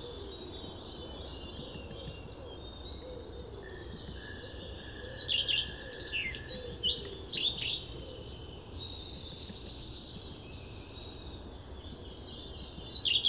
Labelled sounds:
Common Redstart (Phoenicurus phoenicurus)
- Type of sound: song